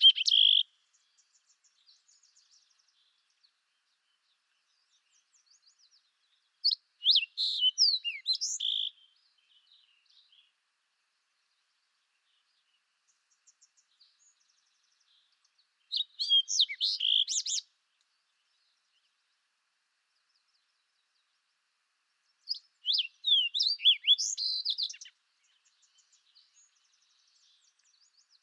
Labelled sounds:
Slate-colored Fox Sparrow (Passerella schistacea)
- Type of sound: song